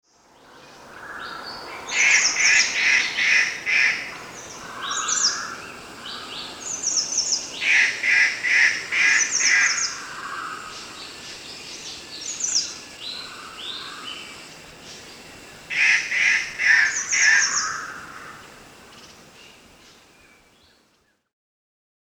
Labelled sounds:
Bornean Treepie (Dendrocitta cinerascens)
- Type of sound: call
- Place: Mount Kinabalu, Sabah, Borneo, Malaysia
- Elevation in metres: 1700